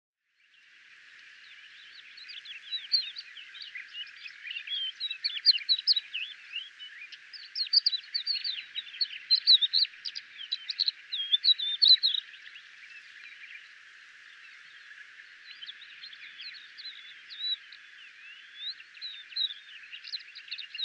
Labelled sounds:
Crested Lark (Galerida cristata)
- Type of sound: song
- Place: Limouse / RN Coussouls de Crau, France
- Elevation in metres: 20
- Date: 2011-05-14